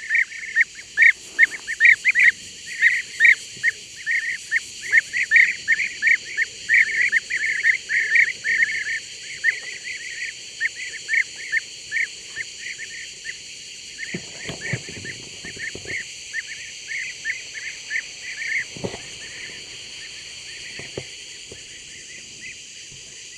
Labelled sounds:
European Bee-eater (Merops apiaster)